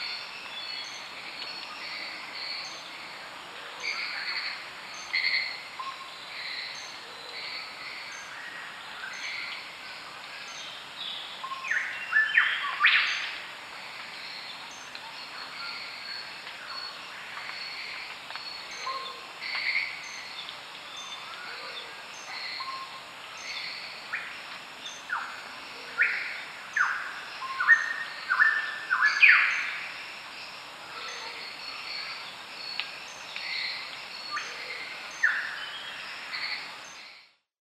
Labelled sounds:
Oriole Whistler (Pachycephala orioloides)
- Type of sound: song